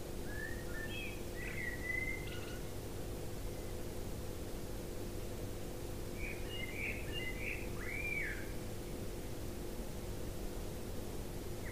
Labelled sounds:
Common Blackbird (Turdus merula)
- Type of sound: song